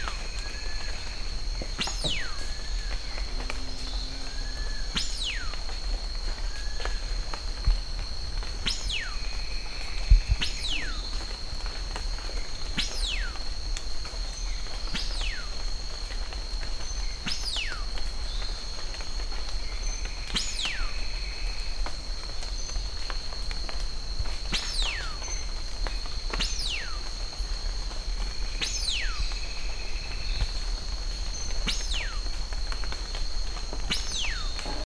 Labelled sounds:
Bare-faced Curassow (Crax fasciolata)
- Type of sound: call